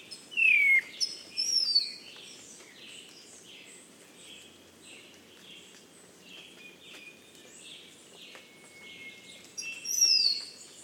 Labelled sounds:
Grey Trembler (Cinclocerthia gutturalis)
- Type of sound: song